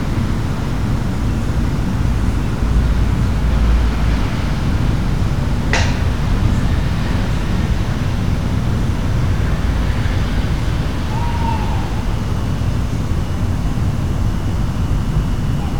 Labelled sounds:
Tawny Owl (Strix aluco)
- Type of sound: song